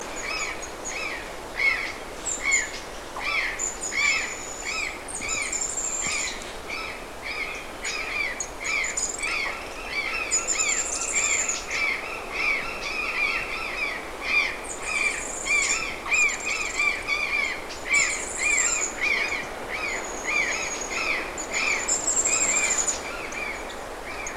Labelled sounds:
Azure Jay (Cyanocorax caeruleus)
- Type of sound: call
- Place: Aparados da Serra, Rio Grande do Sul, Brazil
- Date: 2005-08-06 07:30
- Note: ID certainty 100%. (Archiv. tape 381 side A track 24 seq. A)